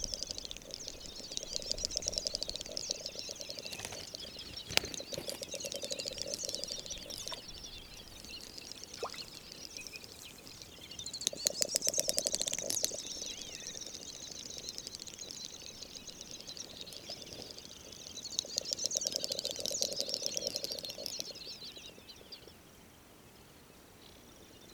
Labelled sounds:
Great Snipe (Gallinago media)
- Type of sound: song